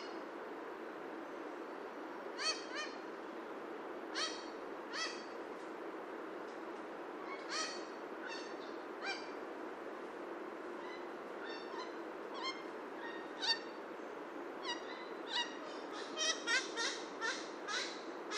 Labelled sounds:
Horned Parakeet (Eunymphicus cornutus)
- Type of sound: call